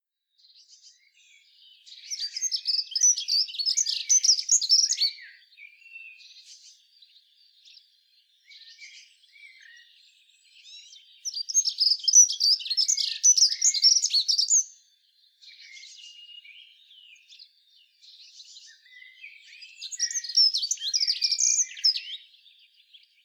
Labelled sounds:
Dunnock (Prunella modularis)
- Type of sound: song
- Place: Essen-Werden, Ruhrgebiet, Nordrhein-Westfalen, Germany
- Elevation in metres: 90
- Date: 2016-04-09 06:32